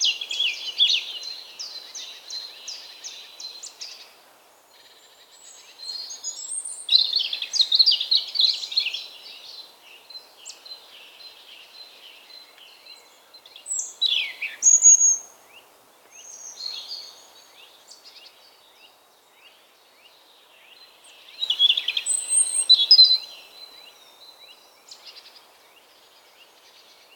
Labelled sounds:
European Robin (Erithacus rubecula)
- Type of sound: song